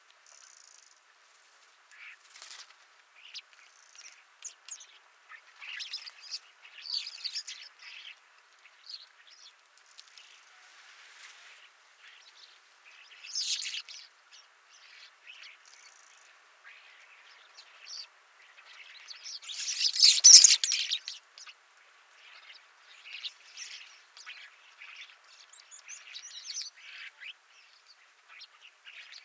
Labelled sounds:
Common Starling (Sturnus vulgaris)
- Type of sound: call, flight call
- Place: Armorique Natural Regional Park (near Ouessant), Finistère, Bretagne, France
- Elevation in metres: 30
- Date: 2018-10-29 09:00